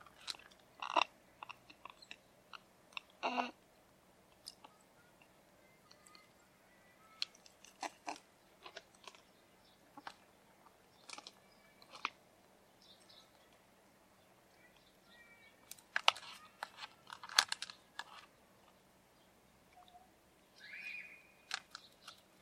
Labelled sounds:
Hooded Crow (Corvus cornix)
- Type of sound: subsong
- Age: juvenile
- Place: Berlin-Kreuzberg, Germany
- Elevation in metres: 40
- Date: 2022-06-23 08:30
- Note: A juvenile Hooded crow (Corvus cornix) explores the feeding ground. Urban enviroment with basswood, maple, and plane trees and various bushes nearby. Roof area with gravel. Clear sky, light sw wind, ca. 21°C. Recorded with a small, hidden recorder set to continuous recording with ALC. Moderate NR, amplification and HPF applied